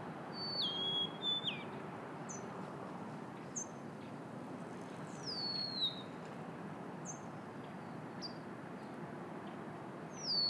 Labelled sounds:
Golden-crowned Sparrow (Zonotrichia atricapilla)
- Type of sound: song